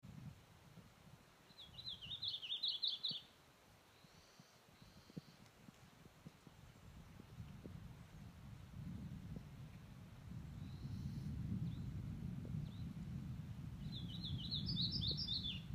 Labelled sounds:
Painted Whitestart (Myioborus pictus)
- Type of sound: song
- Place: Huachuca Canyon, Cochise County, Arizona, United States
- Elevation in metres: 1800
- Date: 2016-03-07 09:30